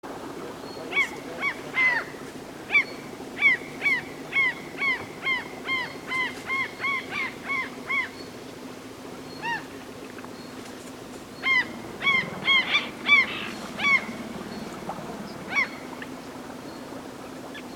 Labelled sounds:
Common Gull (Larus canus)
- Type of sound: flight call
- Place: Polyana, Yurinskiy rayon, Respublika Mariy El, Russian Federation
- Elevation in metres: 60
- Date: 2015-06-24 16:00